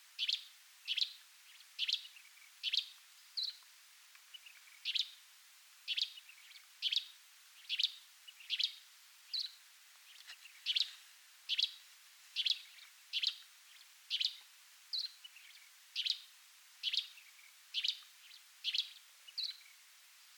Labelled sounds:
American Grey Flycatcher (Empidonax wrightii)
- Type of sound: dawn song